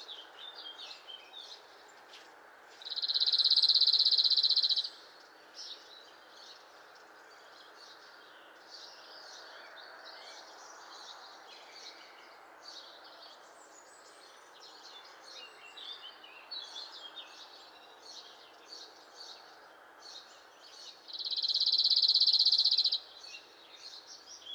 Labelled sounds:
Cirl Bunting (Emberiza cirlus)